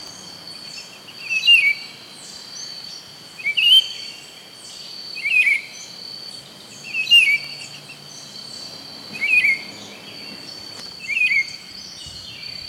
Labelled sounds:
Buff-throated Saltator (Saltator maximus)
- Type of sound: song
- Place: Campamento La Trampa, Tachira 1000 -, Venezuela
- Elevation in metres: 1300
- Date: 2000-08-02 08:00